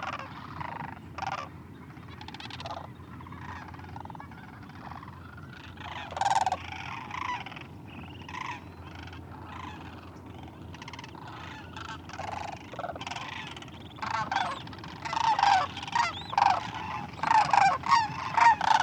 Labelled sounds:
Sandhill Crane (Antigone canadensis)
- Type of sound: call